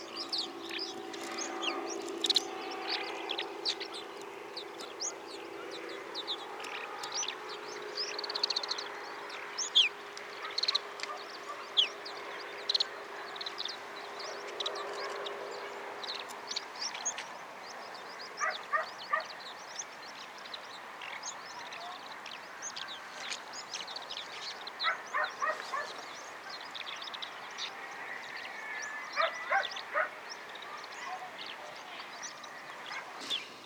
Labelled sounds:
Lapland Longspur (Calcarius lapponicus)